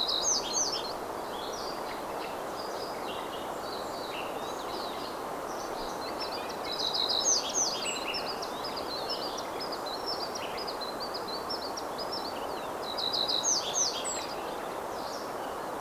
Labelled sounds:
Little Bunting (Emberiza pusilla)
- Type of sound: song